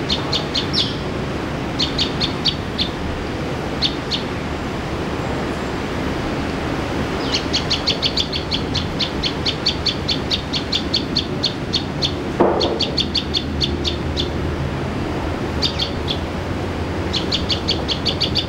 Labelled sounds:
Common Tailorbird (Orthotomus sutorius)
- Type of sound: call